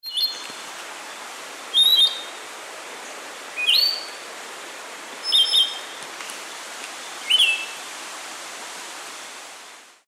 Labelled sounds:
Andean Solitaire (Myadestes ralloides)
- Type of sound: song
- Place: PRN Barbas-Bremen // Circuito Turistico Sur Oriente, Pereira, Risaralda, Colombia
- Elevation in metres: 2000
- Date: 2018-11-09 07:00